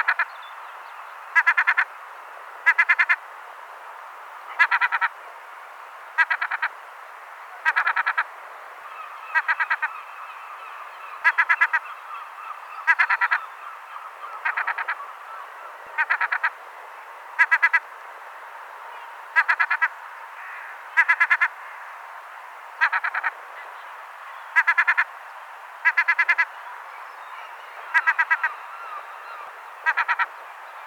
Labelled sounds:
European Herring Gull (Larus argentatus)